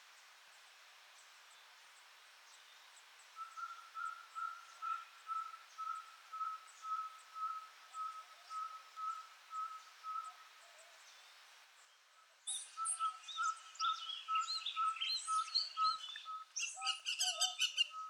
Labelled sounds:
Subtropical Pygmy Owl (Glaucidium parkeri)
- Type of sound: song